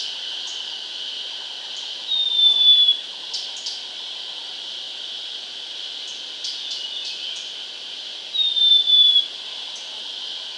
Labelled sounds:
Eyebrowed Wren-Babbler (Napothera epilepidota)
- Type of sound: song
- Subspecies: delacouri
- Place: 银杉森林公园(Yinsan Forest Park), Laibin, Guangxi, China
- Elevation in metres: 1300
- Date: 2022-07-29 09:53
- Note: Zoom F1 +sgh6 recorded. songs from a bird deep in the bushes, first recording for this subspecies(?